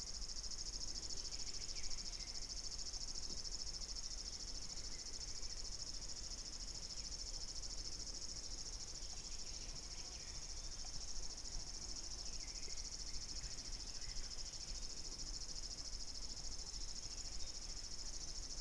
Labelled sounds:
River Warbler (Locustella fluviatilis)
- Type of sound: Song